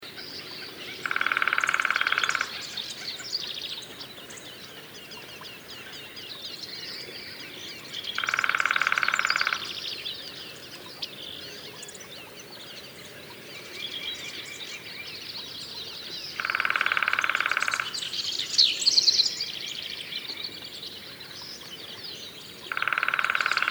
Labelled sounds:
Nuttall's Woodpecker (Dryobates nuttallii)
- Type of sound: call, drumming
- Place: Deer Creek Hills, Sacramento County, California, United States
- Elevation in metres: 60
- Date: 2020-04-08 08:39
- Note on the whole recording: Typical territorial drumming